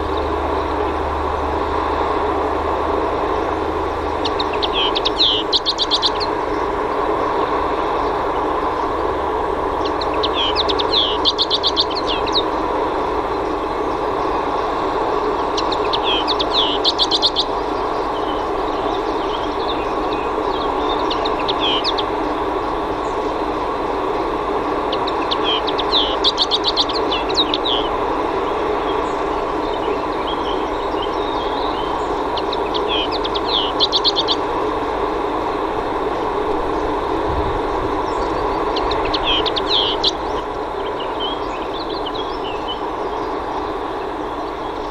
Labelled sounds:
Common Linnet (Linaria cannabina)
- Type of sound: song